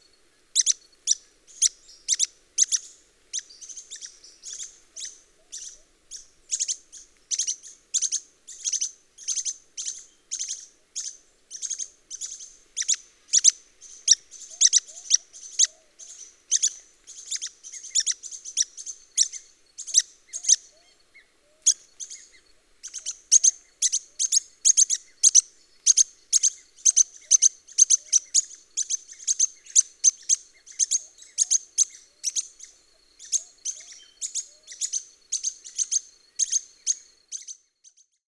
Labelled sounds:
Pallid Spinetail (Cranioleuca pallida)